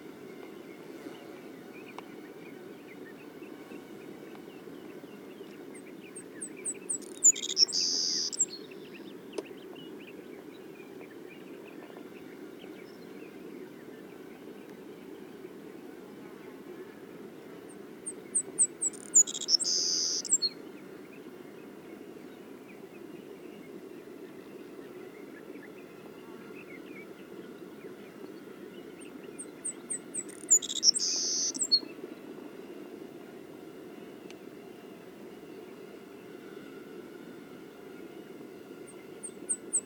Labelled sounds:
Savannah Sparrow (Passerculus sandwichensis)
- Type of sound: song